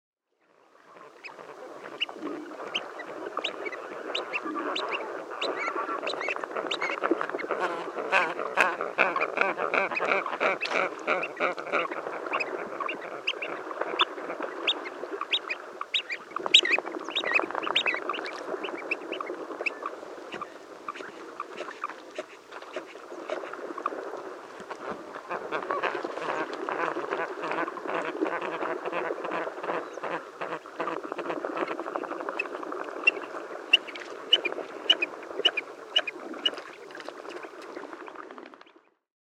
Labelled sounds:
Andean Goose (Chloephaga melanoptera)
- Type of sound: call
- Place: Laguna near Lagunillas, Jujuy, Argentina
- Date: 2013-10-18 09:00